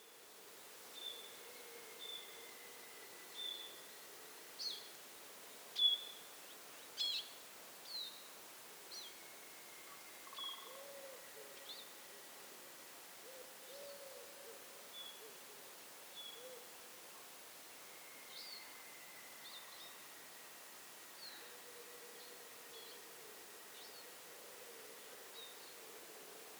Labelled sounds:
Eurasian Siskin (Spinus spinus)